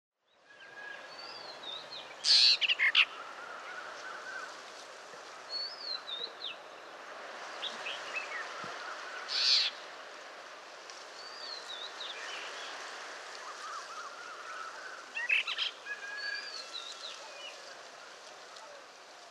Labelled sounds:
Brahminy Starling (Sturnia pagodarum)
- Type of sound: call
- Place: Bokkapuram area, The Nilgiris County, Tamil Nadu, India
- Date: 2017-04-17 17:30